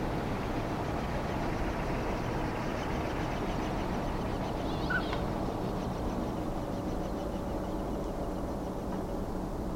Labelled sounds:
Northern Pintail (Anas acuta)
- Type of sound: nocturnal flight call
- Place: Mouroux, Seine-et-Marne, Île-de-France, France
- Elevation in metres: 140
- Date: 2023-03-15 02:00